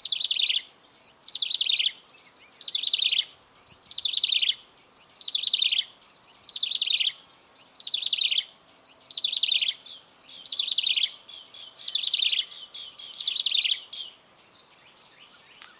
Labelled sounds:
Yellow-bellied Prinia (Prinia flaviventris)
- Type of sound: song